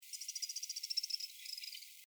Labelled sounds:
White-throated Swift (Aeronautes saxatalis)
- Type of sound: song
- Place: Lagunillas, Santiago, Nuevo Leon, Mexico
- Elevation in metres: 2300
- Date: 2022-05-04 15:15